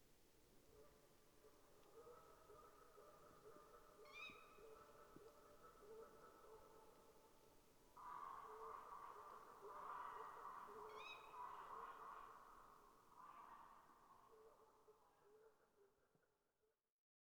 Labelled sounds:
Tawny Owl (Strix aluco)